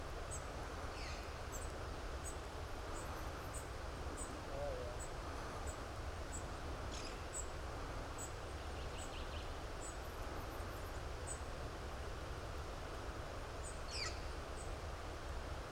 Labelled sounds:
Red-fronted Parrot (Poicephalus gulielmi)
- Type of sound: call
- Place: Castle Forest, Mt Kenya, Kenya
- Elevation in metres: 2000
- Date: 2019-04-13 16:00